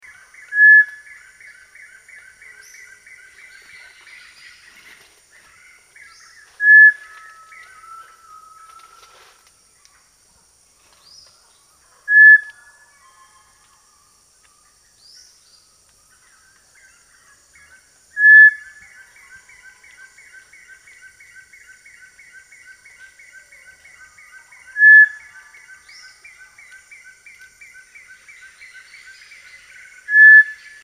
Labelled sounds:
Cinereous Tinamou (Crypturellus cinereus)
- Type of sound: song
- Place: Yasuní Research Station, Parque Nacional Yasuní, Orellana, Ecuador
- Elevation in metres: 250
- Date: 2010-08-18 17:30